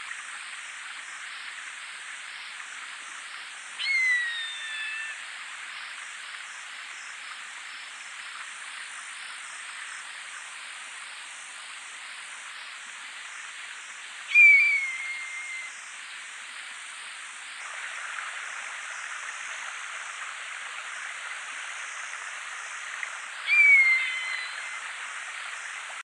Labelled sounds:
Savanna Hawk (Buteogallus meridionalis)
- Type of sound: call